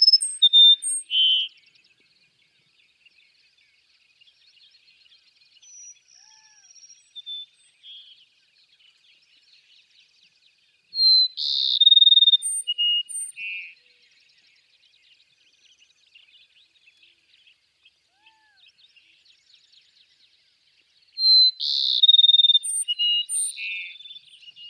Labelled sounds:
Cassin's Sparrow (Peucaea cassinii)
- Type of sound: dawn song